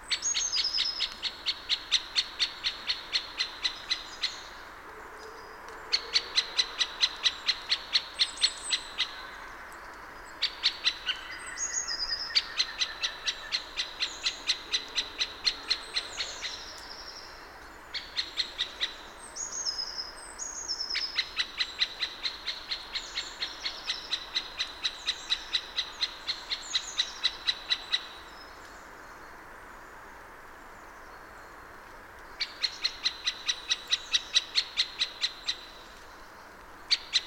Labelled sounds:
Middle Spotted Woodpecker (Dendrocoptes medius)
- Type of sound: call